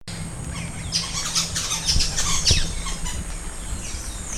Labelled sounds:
Streaked Flycatcher (Myiodynastes maculatus)
- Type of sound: song
- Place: Manacapuru, Amazonas, Brazil
- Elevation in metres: 20
- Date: 2016-10-22 16:00